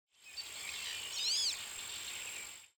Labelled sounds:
Wood Duck (Aix sponsa)
- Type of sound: call
- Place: Blue Heron Wetlands, Titusville, Brevard County, Florida, United States
- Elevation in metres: 0
- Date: 2014-03-24 10:02